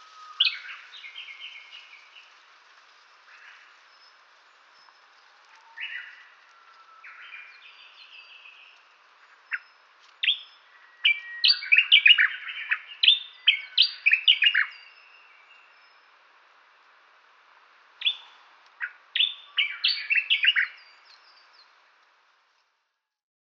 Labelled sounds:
Sakhalin Grasshopper Warbler (Helopsaltes amnicola)
- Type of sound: song